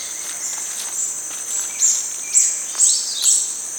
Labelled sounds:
Yellow-margined Flatbill (Tolmomyias flavotectus)
- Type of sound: song
- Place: Pipeline road, Panama
- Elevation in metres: 60
- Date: 2018-03-24 14:00